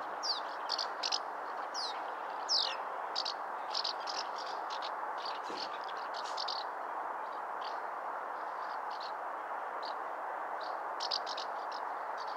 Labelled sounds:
Common House Martin (Delichon urbicum)
- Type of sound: flight call